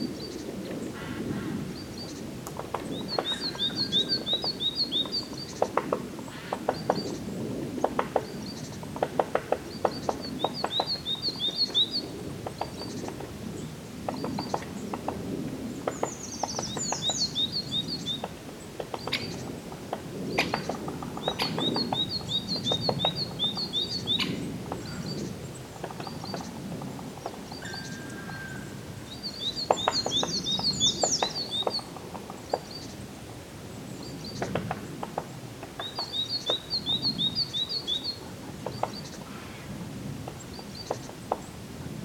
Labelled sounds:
Great Tit (Parus major)
- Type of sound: song